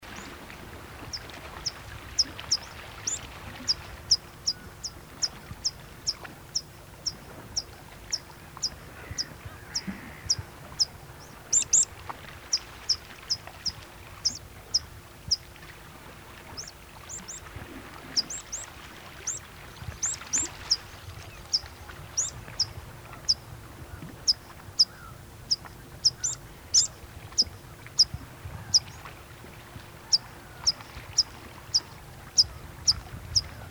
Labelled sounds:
European Rock Pipit (Anthus petrosus)
- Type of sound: flight call
- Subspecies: littoralis
- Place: Hallands Väderö, Sweden
- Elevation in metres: 5
- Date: 2010-05-28 07:30